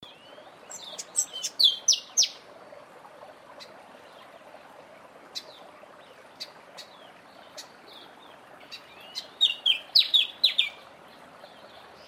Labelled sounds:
Grey Sunbird (Cyanomitra veroxii)
- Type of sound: song
- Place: Port Alfred, Western District, Eastern Cape, South Africa
- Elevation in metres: 90
- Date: 2019-04-13 09:30
- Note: Bird doing the single chip sound and two song phrases from a tree where it was foraging for nectar beside a stream in autumn